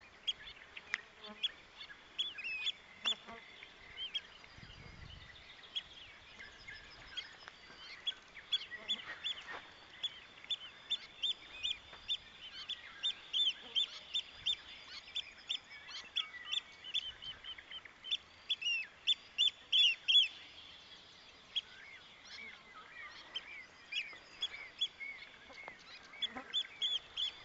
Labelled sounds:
Eurasian Oystercatcher (Haematopus ostralegus)
- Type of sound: alarm call, flight call
- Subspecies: longipes
- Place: Poretskiy rayon, Chuvashia, Russian Federation
- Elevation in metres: 70
- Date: 2013-06-11 07:30